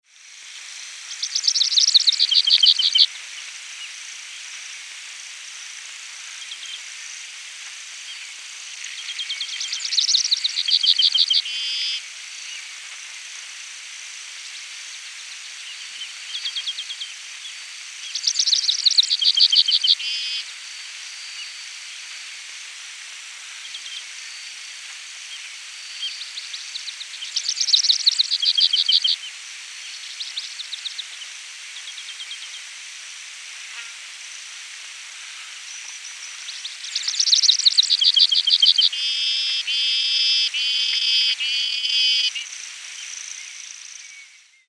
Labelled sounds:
Ochre-breasted Pipit (Anthus nattereri)
- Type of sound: song
- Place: Rincon Santa Maria, Reserva Naevi, Corrientes, Argentina
- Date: 2003-01-12